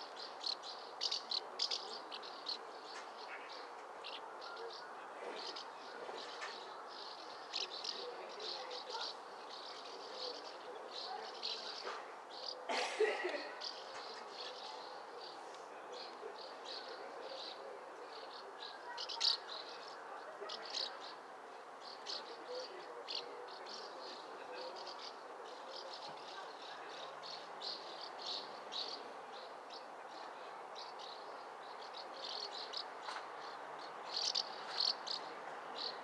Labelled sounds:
Common House Martin (Delichon urbicum)
- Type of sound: flight call